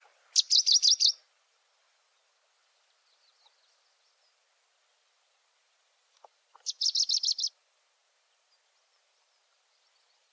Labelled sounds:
Alpine Leaf Warbler (Phylloscopus occisinensis)
- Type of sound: song
- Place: Qinghai; Nanqian Forest, China
- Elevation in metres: 4100
- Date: 2005-06-14
- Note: Previously published on AVoCet as AV4284. Certainty: not specifically indicated; recordist normally sees birds recorded and indicates if any question; matches XC 42646. ID determined by: 100%. GPS: Threatened Birds of Asia. Habitat: at the edge of forest and scrub. noise reduction